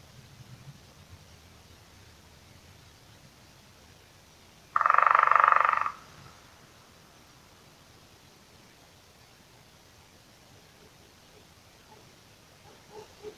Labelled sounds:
Lesser Spotted Woodpecker (Dryobates minor)
- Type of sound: drumming